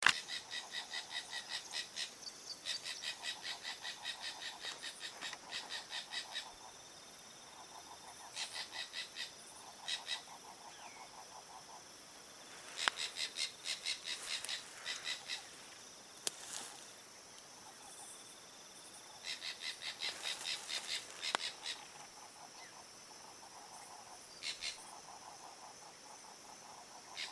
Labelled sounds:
Inca Jay (Cyanocorax yncas)
- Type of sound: call
- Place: Amalfi, Amalfi, Antioquia, Colombia
- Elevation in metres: 1500
- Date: 2016-03-13 15:30
- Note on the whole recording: A solitary individual on riparian vegetation. Recording distance was 5 meters